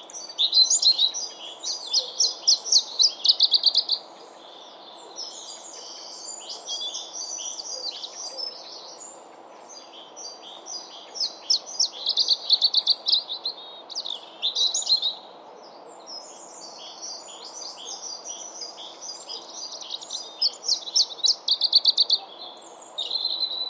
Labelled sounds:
Iberian Chiffchaff (Phylloscopus ibericus)
- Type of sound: subsong